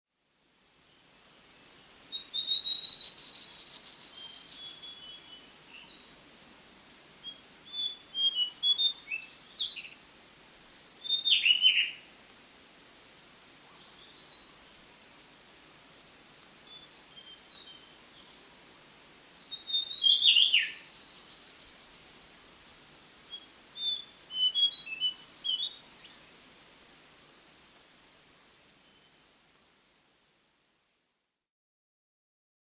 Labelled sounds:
Grey-throated Babbler (Stachyris nigriceps)
- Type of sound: song
- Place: Mount Lang Bian, Vietnam
- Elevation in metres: 2000